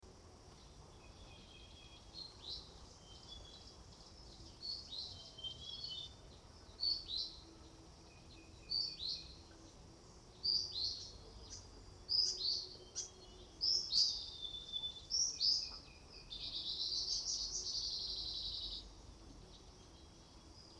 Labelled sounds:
Hodgson's Hawk-Cuckoo (Hierococcyx nisicolor)
- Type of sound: call
- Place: Yuksom, West Sikkim, Sikkim, India
- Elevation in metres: 1600
- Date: 2016-05-11 08:12